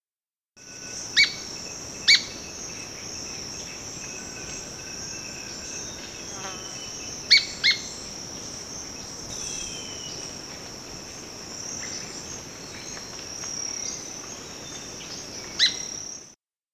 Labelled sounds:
Cinnamon-crested Spadebill (Platyrinchus saturatus)
- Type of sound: call
- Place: BDFFP, Amazonas state, Brazil
- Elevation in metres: 110